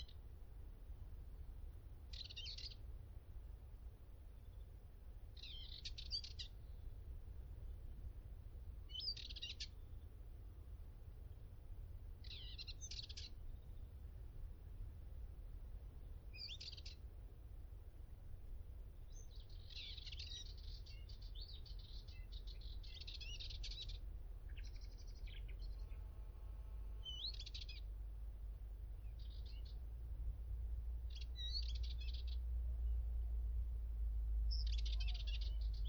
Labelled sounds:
Dartford Warbler (Curruca undata)
- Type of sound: song